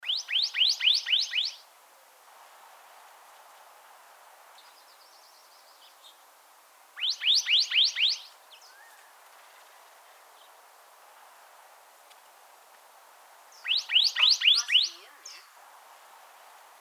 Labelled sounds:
Canyon Towhee (Melozone fusca)
- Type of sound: song
- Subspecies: mesoleuca
- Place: Madera Reserve, Green Valley, Pima County, Arizona, United States
- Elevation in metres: 900
- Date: 2018-04-17 09:34